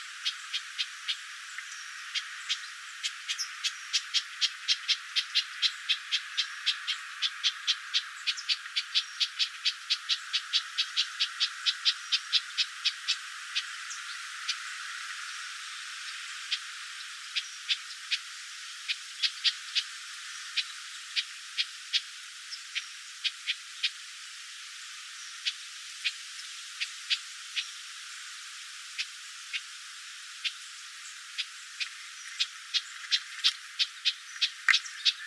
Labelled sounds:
Garden Warbler (Sylvia borin)
- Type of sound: call